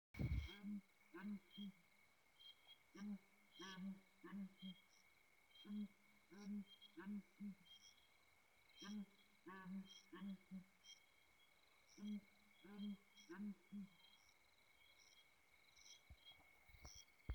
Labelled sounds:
Southern Ground Hornbill (Bucorvus leadbeateri)
- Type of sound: song
- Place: kwakilusu, oloitoktok, Kenya
- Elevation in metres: 1400
- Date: 2017-06-28 19:01